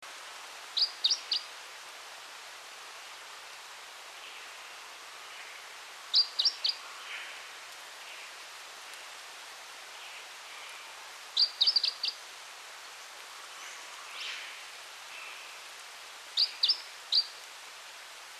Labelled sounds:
Pink Robin (Petroica rodinogaster)
- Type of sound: song
- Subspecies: rodinogaster
- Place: South Bruny Island, TAS, Australia
- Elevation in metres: 65
- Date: 2009-11-05